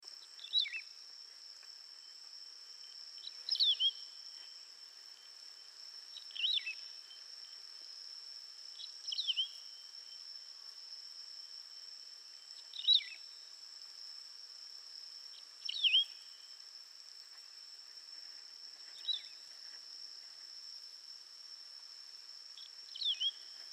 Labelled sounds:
Wedge-tailed Grass Finch (Emberizoides herbicola)
- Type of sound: call, song
- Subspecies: herbicola
- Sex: male
- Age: adult
- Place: Barba Azul Nature Reserve, Beni, Bolivia
- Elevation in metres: 150
- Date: 2021-11-12 08:46
- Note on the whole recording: moderate wind behind me causing some mic handling noise; singing from an exposed perch 3 m up on a sapling in the savannah; different from recorded earlier; interval altered at 3:05 by 20 seconds to remove a partial annotation; interval shortened at 4:15 for tick calls from the same bird